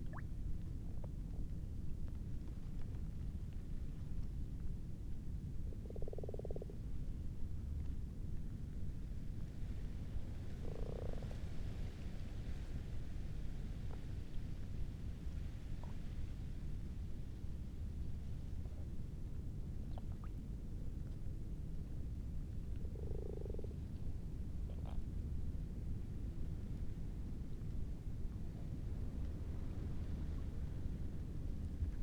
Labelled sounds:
Common Frog (Rana temporaria)
- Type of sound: advertisement call